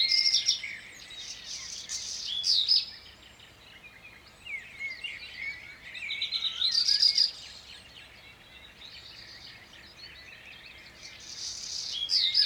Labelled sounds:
Black Redstart (Phoenicurus ochruros)